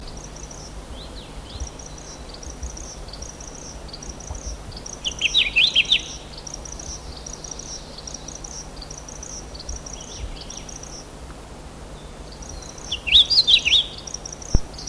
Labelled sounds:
Spotted Bush Warbler (Locustella thoracica)
- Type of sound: song
- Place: Jiuzhaigou, China
- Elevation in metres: 3100
- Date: 1999-05-26
- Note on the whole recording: Previously published on AVoCet as AV4873. Certainty: 100%. ID determined by: not seen; close match to AV cuts. GPS: xeno-canto